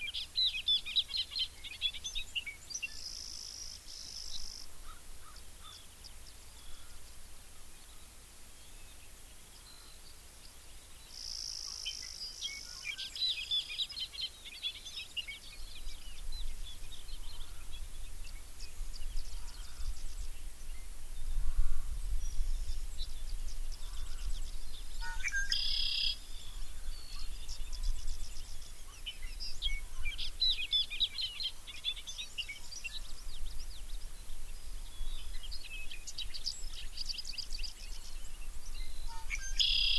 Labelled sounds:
Bobolink (Dolichonyx oryzivorus)
- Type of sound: song